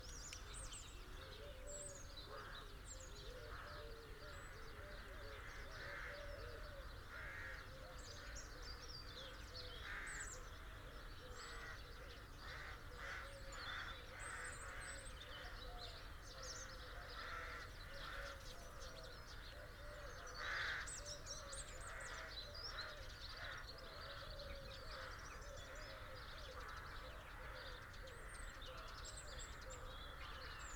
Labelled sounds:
Rook (Corvus frugilegus)
- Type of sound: call, flight call
- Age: adult
- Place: Ryedale District, (near Helperthorpe), North Yorkshire, England, United Kingdom
- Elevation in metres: 80
- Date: 2020-01-19 08:19
- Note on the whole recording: Rook call soundscape ... ... lavalier mics clipped to bush ... not filtered ... background noise ... taken from extended recording ... corvid flock flying through ... sedately